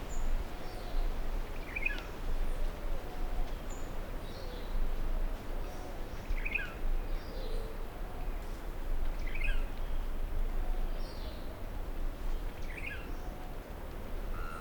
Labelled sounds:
White-bellied Wren (Uropsila leucogastra)
- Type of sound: song
- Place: Cayo; Moonracer Farm, Belize
- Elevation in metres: 285
- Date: 2016-05-10 16:00
- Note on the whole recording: Upperstory vine tangles. Same individual as XC318959, XC318960, XC318962, XC318963, XC318964. Field Number: BZ2016 JRS 025